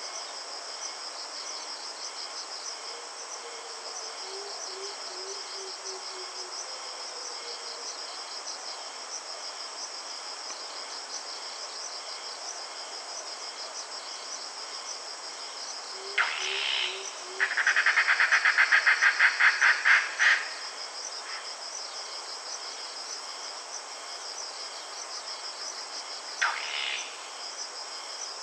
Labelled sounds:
Purple-winged Roller (Coracias temminckii)
- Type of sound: call